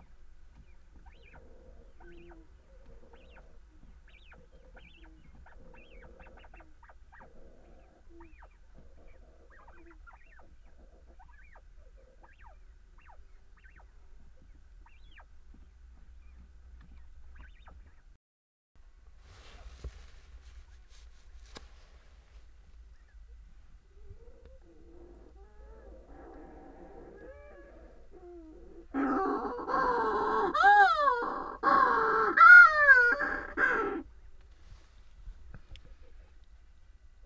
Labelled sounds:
Balearic Shearwater (Puffinus mauretanicus)